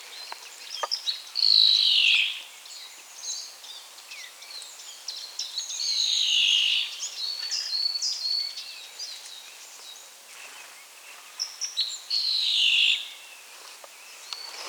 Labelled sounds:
Red Crossbill (Loxia curvirostra)
- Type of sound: song
- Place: Nébouzat, Puy-de-Dôme, Auvergne-Rhône-Alpes, France
- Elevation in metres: 1000
- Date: 2019-02-18 11:00